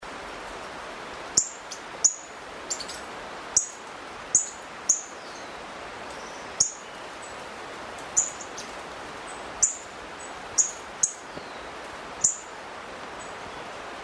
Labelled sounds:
Three-banded Warbler (Basileuterus trifasciatus)
- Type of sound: call
- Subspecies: nitidior
- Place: El Airo, Espindola, Loja, Ecuador
- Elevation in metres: 1800
- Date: 2013-01-10 11:30